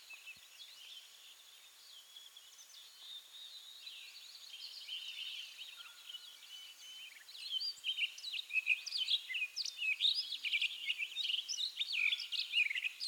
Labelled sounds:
Townsend's Solitaire (Myadestes townsendi)
- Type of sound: song